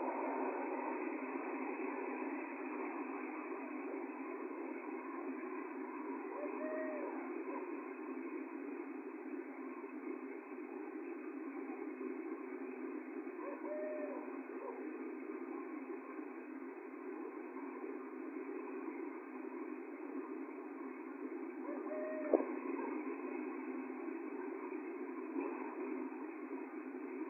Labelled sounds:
Eurasian Collared Dove (Streptopelia decaocto)
- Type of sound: song